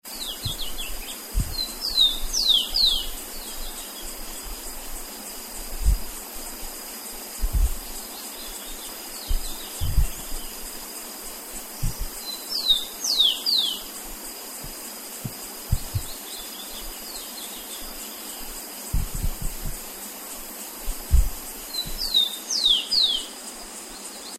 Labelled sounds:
Rufous-collared Sparrow (Zonotrichia capensis)
- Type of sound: song
- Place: Piracicaba, São Paulo, Brazil
- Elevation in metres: 500
- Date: 2011-02-06 10:00